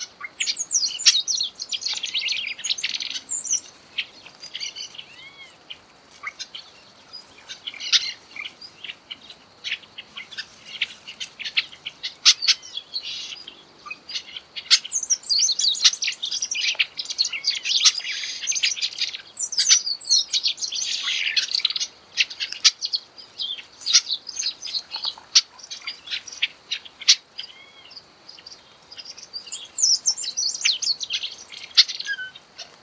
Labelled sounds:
Shiny Cowbird (Molothrus bonariensis)
- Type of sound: song